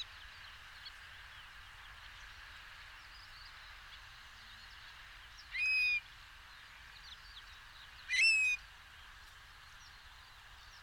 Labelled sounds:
Eurasian Stone-curlew (Burhinus oedicnemus)